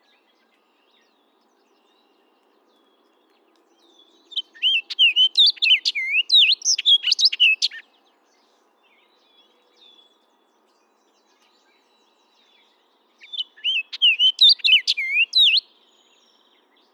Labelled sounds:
Orchard Oriole (Icterus spurius)
- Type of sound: song